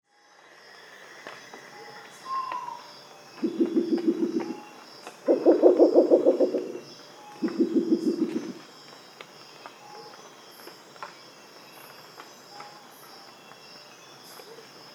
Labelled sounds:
Spectacled Owl (Pulsatrix perspicillata)
- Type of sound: song
- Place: Wayabo (Kourou), French Guiana
- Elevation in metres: 40
- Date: 2013-04-13 20:30
- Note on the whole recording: Secundary forest. Apparently 2 adults and a juvenile (perhaps two). Confirmation welcome